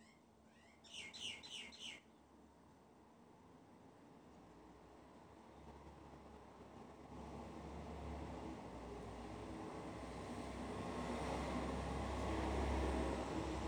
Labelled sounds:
Common Myna (Acridotheres tristis)
- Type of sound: song